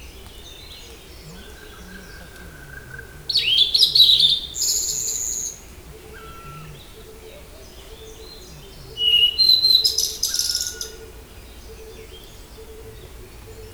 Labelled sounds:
Blue-and-white Flycatcher (Cyanoptila cyanomelana)
- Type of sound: song